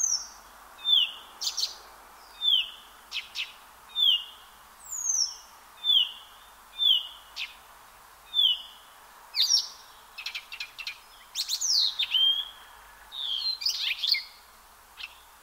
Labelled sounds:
Blyth's Reed Warbler (Acrocephalus dumetorum)